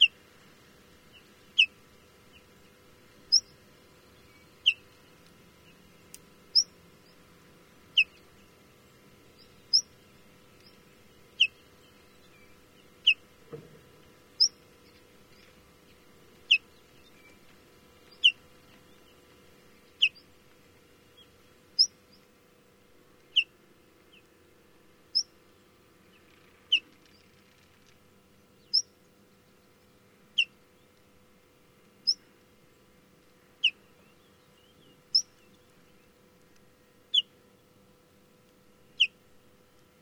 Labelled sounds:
Ortolan Bunting (Emberiza hortulana)
- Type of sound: call